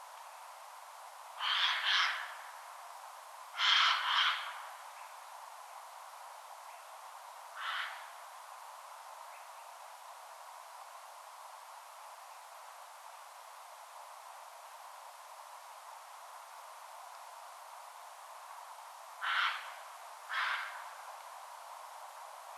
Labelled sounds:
Eurasian Jay (Garrulus glandarius)
- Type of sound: call